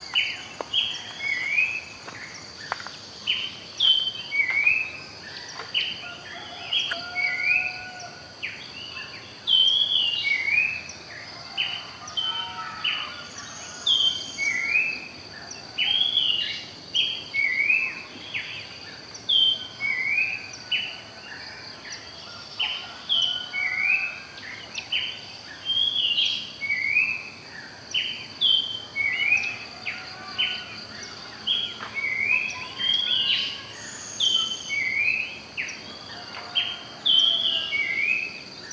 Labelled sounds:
Horsfield's Babbler (Malacocincla sepiaria)
- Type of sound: song
- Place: Carita, West Java, Indonesia
- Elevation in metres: 150
- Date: 2009-08-24